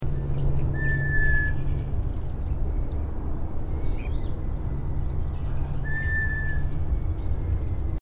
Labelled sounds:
Mangrove Robin (Peneothello pulverulenta)
- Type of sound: call, song
- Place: Aeroglen, Queensland, Australia
- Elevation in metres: 0
- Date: 2015-06-09 08:30
- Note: Mangrove